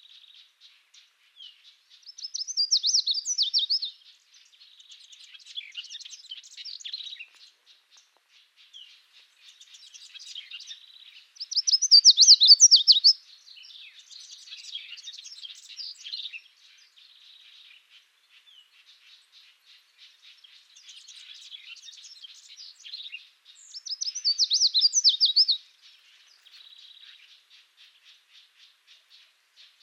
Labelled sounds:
Red-faced Warbler (Cardellina rubrifrons)
- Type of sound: song